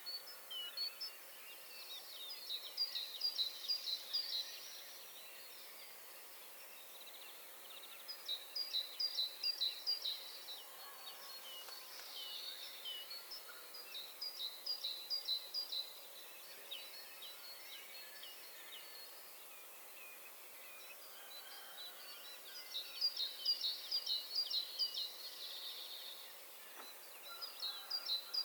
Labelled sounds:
Common Blackbird (Turdus merula)